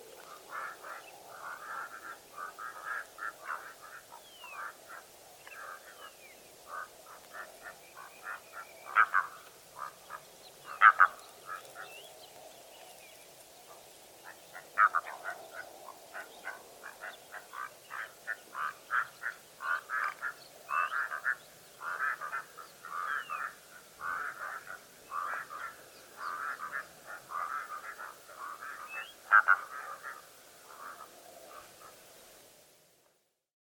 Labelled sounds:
Karoo Korhaan (Eupodotis vigorsii)